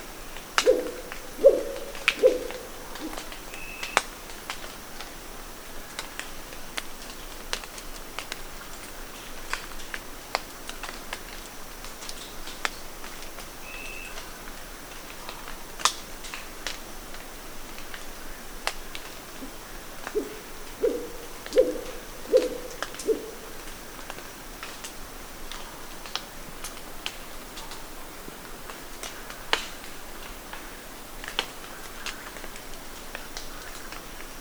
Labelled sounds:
Mottled Owl (Strix virgata)
- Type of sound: song